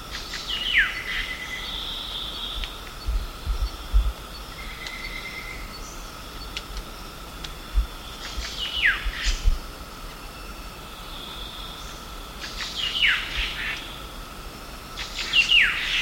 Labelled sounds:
Ashy Woodpecker (Mulleripicus fulvus)
- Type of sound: call